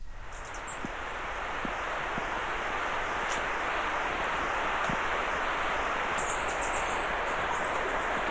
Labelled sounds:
Longuemare's Sunangel (Heliangelus clarisse)
- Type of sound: call
- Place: Betania area, Tachira, Venezuela
- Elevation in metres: 2000
- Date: 1996-12-23 07:00
- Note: ID certainty 80%. (Archiv. tape 50 side A track 51 seq. A)